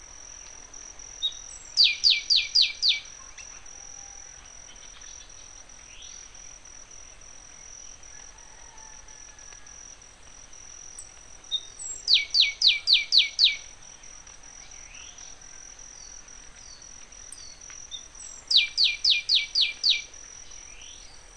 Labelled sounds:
Green-backed Sparrow (Arremonops chloronotus)
- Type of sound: song
- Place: Coba, Quintana Roo, Mexico
- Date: 1998-11-16 09:00
- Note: ID certainty 90%. (Archiv. tape 70 side A track 10 seq. A)